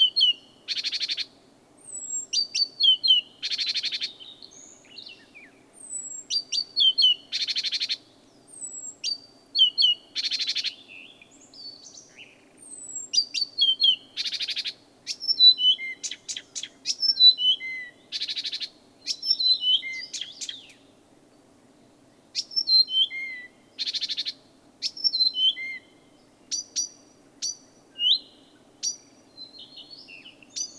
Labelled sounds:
Blyth's Reed Warbler (Acrocephalus dumetorum)